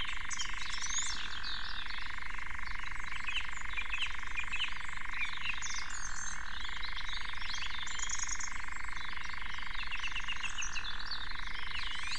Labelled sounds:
European Nightjar (Caprimulgus europaeus)